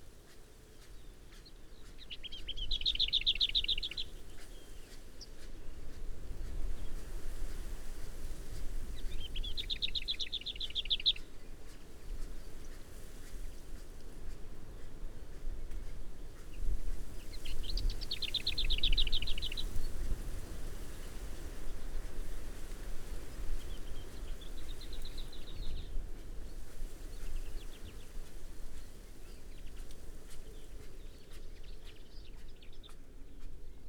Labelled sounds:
Lesser Whitethroat (Curruca curruca)
- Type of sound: song